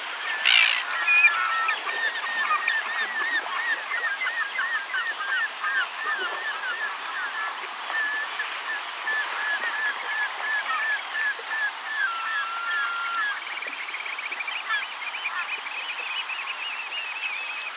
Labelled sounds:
Glaucous Gull (Larus hyperboreus)
- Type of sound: call, flight call, song
- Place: Grundarfjörður, Iceland
- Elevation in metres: 0
- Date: 2018-07-17 22:00